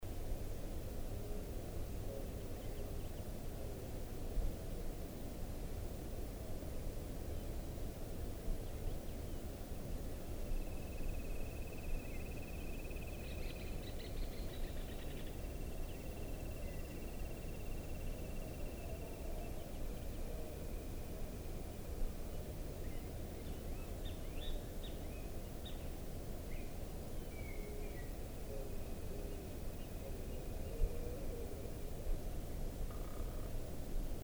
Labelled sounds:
Eared Dove (Zenaida auriculata)
- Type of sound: song
- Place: Campo Avalos, Rio Mirinay-cerca Casco Cambai, Monte Caseros, Corrientes, Argentina
- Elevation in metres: 80
- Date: 2010-08-20